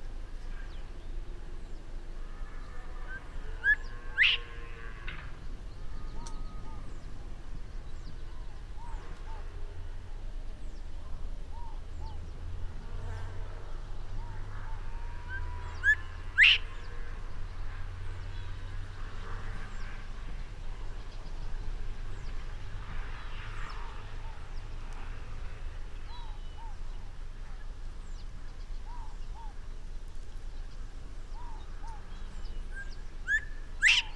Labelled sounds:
Northern Bobwhite (Colinus virginianus)
- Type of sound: song